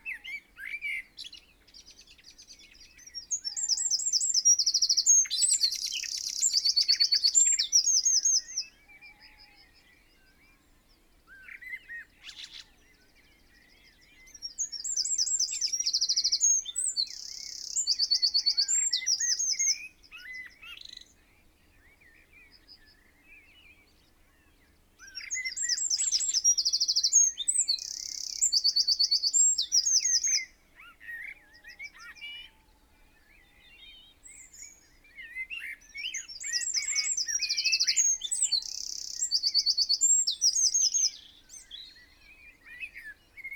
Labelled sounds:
Eurasian Wren (Troglodytes troglodytes)
- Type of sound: song